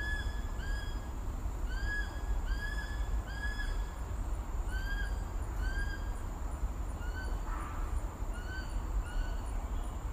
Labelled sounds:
Changeable Hawk-Eagle (Nisaetus cirrhatus)
- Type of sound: song